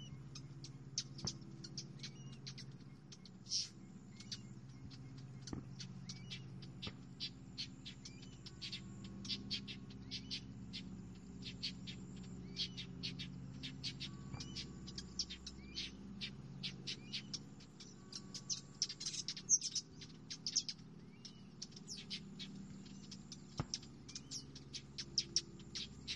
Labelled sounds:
Black-headed Weaver (Ploceus melanocephalus)